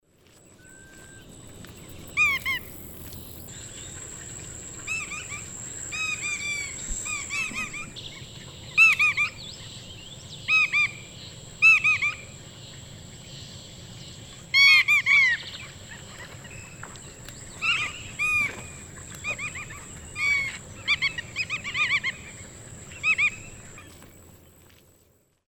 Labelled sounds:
Willet (Tringa semipalmata)
- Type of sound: flight call, flight calls
- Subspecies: inornata
- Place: Manabí: Pedernales, Ecuador
- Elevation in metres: 30